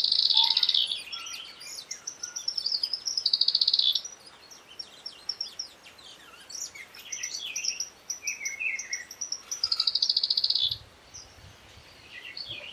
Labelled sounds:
Fork-tailed Flycatcher (Tyrannus savana)
- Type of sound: song